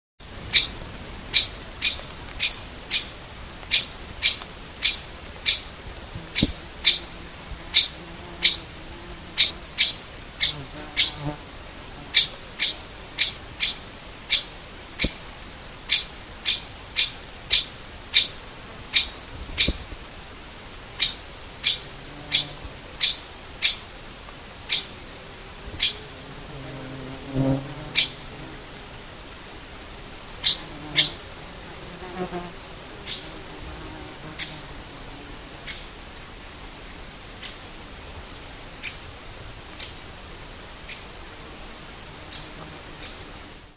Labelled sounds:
Great Spotted Woodpecker (Dendrocopos major)
- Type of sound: call
- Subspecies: pinetorum
- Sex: male
- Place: Chervenakovets, Strelcha, Pazardzhik Province, Bulgaria
- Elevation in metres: 480
- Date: 2015-07-29 20:10